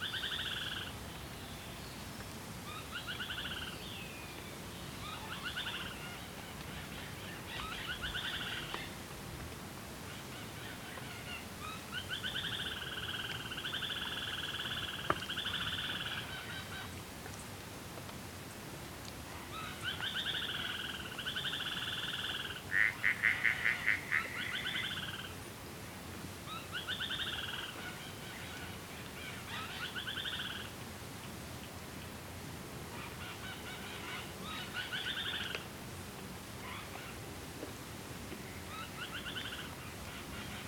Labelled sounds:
Brown-rumped Tapaculo (Scytalopus latebricola)